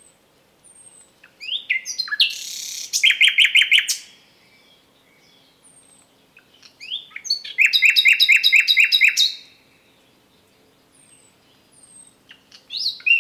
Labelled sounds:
Common Nightingale (Luscinia megarhynchos)
- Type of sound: song